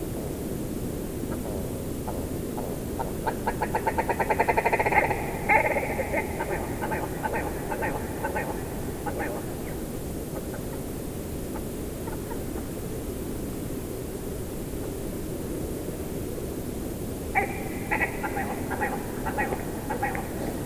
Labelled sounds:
Willow Ptarmigan (Lagopus lagopus)